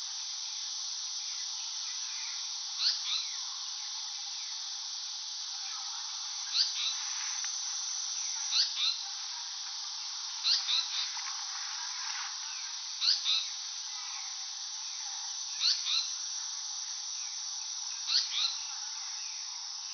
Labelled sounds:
Amur Paradise Flycatcher (Terpsiphone incei)
- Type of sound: call